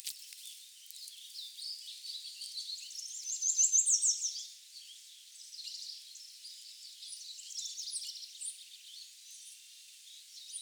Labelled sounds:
American Yellow Warbler (Setophaga aestiva)
- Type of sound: song
- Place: Sparks, Storey County, Nevada, United States
- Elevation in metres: 1300
- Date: 2023-05-18 07:00